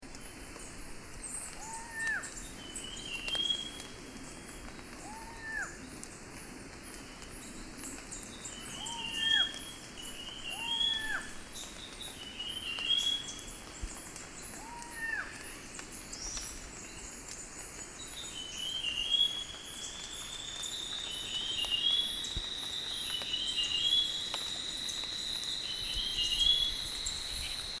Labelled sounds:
Turquoise Jay (Cyanolyca turcosa)
- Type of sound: song
- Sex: female, male
- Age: adult
- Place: Mindo, Pichincha, Ecuador
- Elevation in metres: 2050
- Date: 2020-02-13 09:00